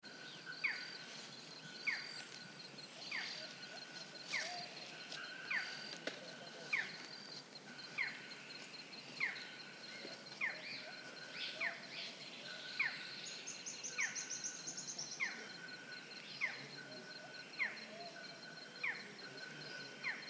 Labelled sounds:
Barred Forest Falcon (Micrastur ruficollis)
- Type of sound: song
- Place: Reserva Biológica do Tinguá, Nova Iguaçu, RJ, Brazil
- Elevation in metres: 850
- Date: 2017-09-08 08:00